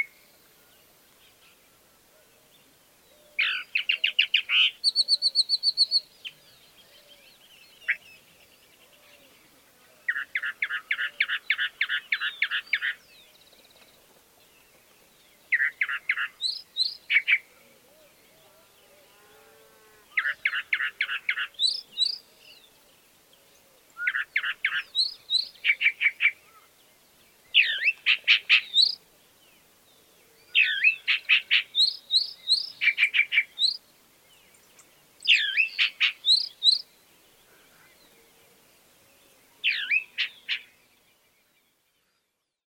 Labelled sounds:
Chalk-browed Mockingbird (Mimus saturninus)
- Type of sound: song